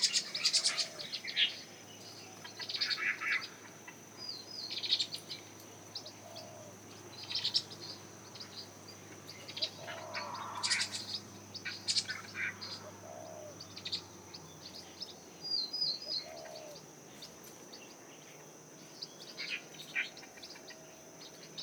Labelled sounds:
Vinous-throated Parrotbill (Sinosuthora webbiana)